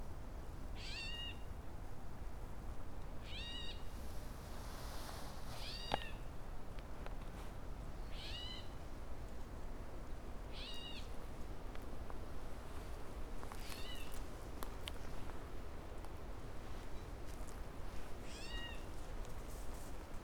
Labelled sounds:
Grey Catbird (Dumetella carolinensis)
- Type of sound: call
- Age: adult
- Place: Point Pelee National Park (near Wheatley), Essex County, Ontario, Canada
- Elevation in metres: 180
- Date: 2023-05-14 12:59